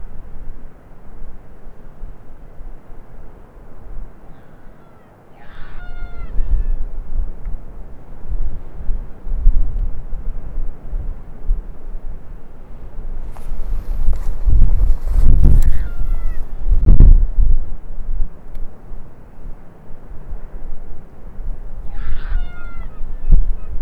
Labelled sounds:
Light-mantled Albatross (Phoebetria palpebrata)